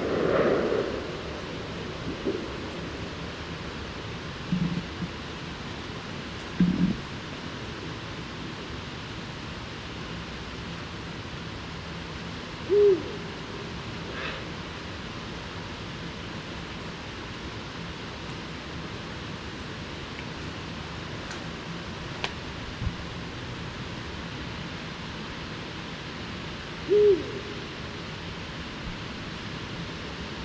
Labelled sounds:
Eurasian Eagle-Owl (Bubo bubo)